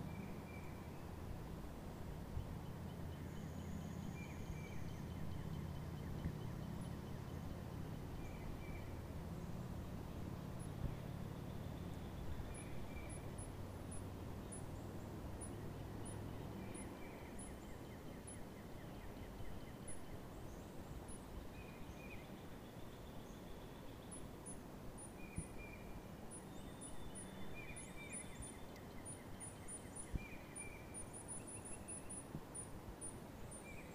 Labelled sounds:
Tufted Titmouse (Baeolophus bicolor)